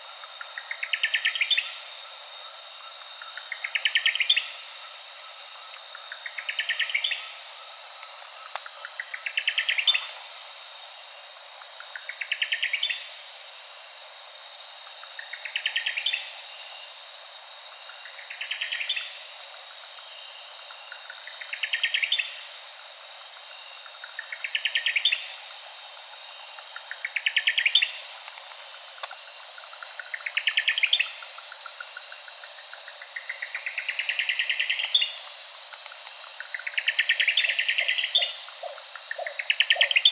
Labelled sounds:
Buff-collared Nightjar (Antrostomus ridgwayi)
- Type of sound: song